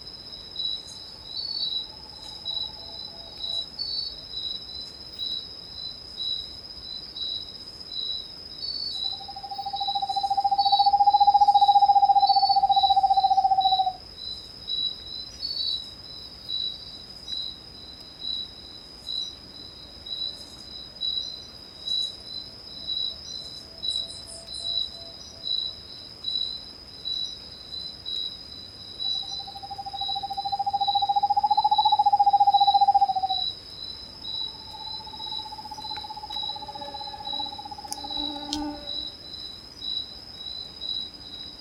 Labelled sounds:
Foothill Screech Owl (Megascops roraimae)
- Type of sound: song